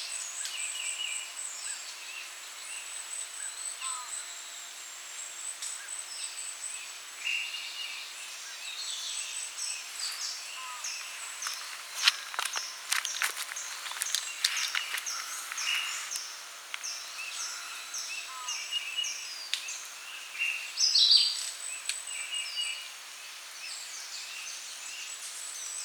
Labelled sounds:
Lesser Greenlet (Pachysylvia decurtata)
- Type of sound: song